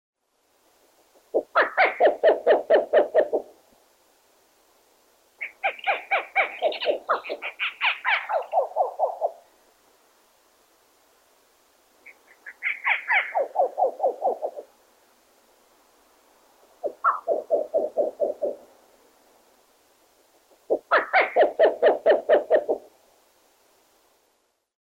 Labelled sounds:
Rufous-legged Owl (Strix rufipes)
- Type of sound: song
- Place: Parque Nacional Lanin (Paso Tromen), Neuquen, Argentina
- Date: 2004-02-05